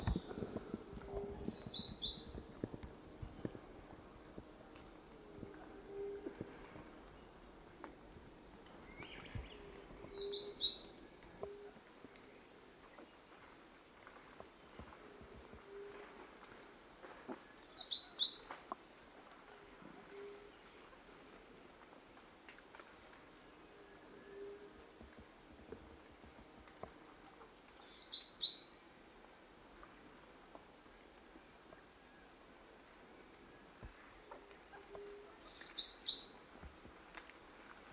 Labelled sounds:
Bolivian Brushfinch (Atlapetes rufinucha)
- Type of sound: call, subsong
- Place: Comarapa (near La Fortaleza), Manuel María Caballero, Departamento de Santa Cruz, Bolivia
- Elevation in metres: 2300
- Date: 2022-08-11 07:50